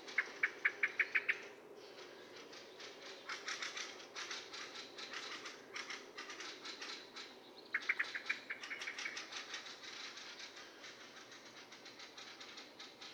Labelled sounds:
Fieldfare (Turdus pilaris)
- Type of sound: alarm call